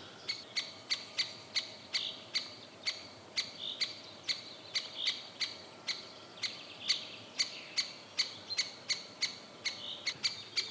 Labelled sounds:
Great Spotted Woodpecker (Dendrocopos major)
- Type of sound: call